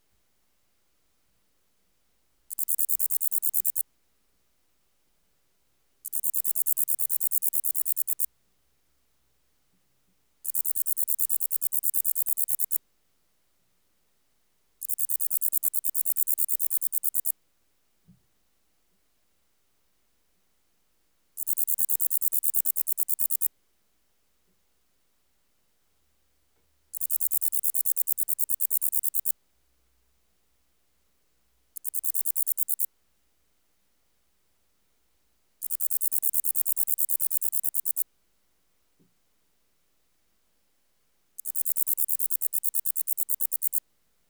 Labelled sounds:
Croatian Meadow Bush-cricket (Bicolorana kraussi)
- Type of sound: calling song